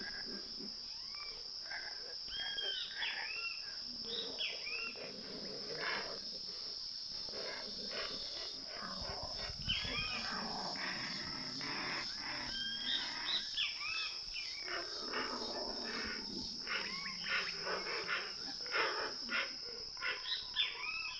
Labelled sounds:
Hoatzin (Opisthocomus hoazin)
- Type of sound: call